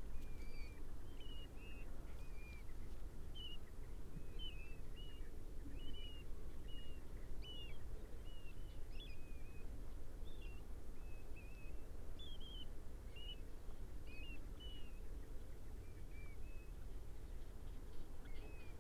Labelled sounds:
European Golden Plover (Pluvialis apricaria)